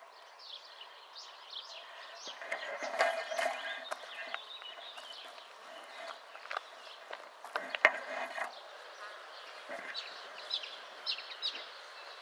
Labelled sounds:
Marsh Warbler (Acrocephalus palustris)
- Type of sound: song